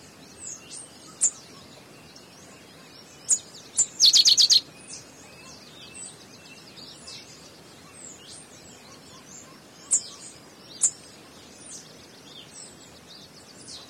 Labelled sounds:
Pale-headed Brushfinch (Atlapetes pallidiceps)
- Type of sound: subsong